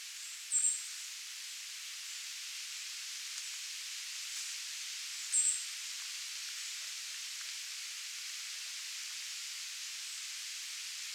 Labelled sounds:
Dark-sided Flycatcher (Muscicapa sibirica)
- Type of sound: call